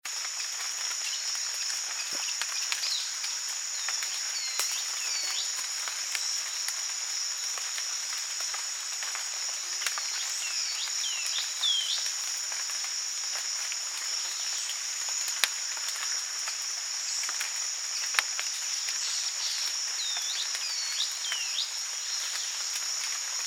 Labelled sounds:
Long-winged Antwren (Myrmotherula longipennis)
- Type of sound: call, song
- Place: Reserva Amazonica Lodge, Madre de Dios, Peru
- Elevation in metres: 200
- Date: 2013-12-04 07:00
- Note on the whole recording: Response to playback from a pair of individual (not sure which bird was doing most of the vocalizing) that was about 4-5m up in understory of transitional terra firme forest, part of an understory flock. Rain